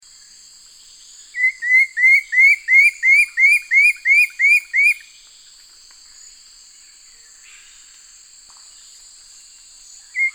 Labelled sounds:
Fulvous Antshrike (Frederickena fulva)
- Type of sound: song
- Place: Yasuní Research Station, Parque Nacional Yasuní, Orellana, Ecuador
- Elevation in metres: 250
- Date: 2011-01-12 09:00